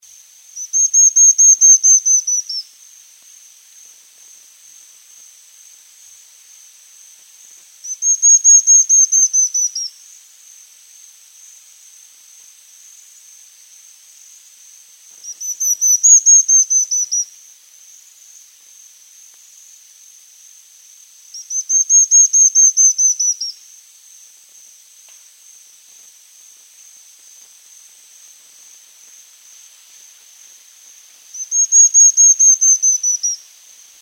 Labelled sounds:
Rio Madeira Stipplethroat (Epinecrophylla amazonica)
- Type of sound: song
- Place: Manu Wildlife Centre, Madre de Dios, Peru
- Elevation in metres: 260
- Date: 2003-05-23 10:00